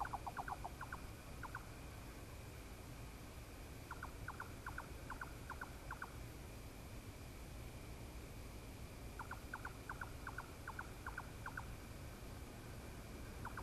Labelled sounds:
Red-necked Nightjar (Caprimulgus ruficollis)